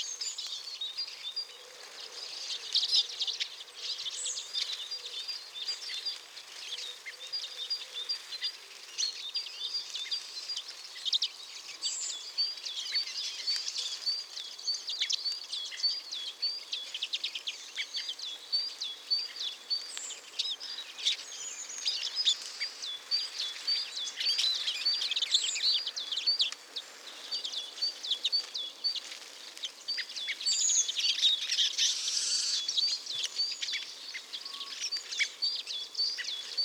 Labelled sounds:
Lesser Redpoll (Acanthis cabaret)